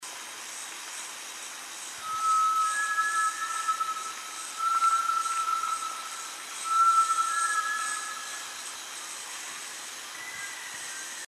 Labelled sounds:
Great Tinamou (Tinamus major)
- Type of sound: song
- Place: Parque Estadual Chandless, Santa Rosa do Purus, Acre, Brazil
- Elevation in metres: 265
- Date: 2008-08-04 18:44
- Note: DCB 625-16c